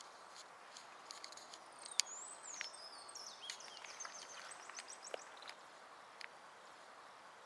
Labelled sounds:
Shiny Cowbird (Molothrus bonariensis)
- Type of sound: song
- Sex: male
- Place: Cundinamarca, Bogotá D.C., Parque La Florida, Colombia
- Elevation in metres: 2500
- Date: 2016-05-04 08:45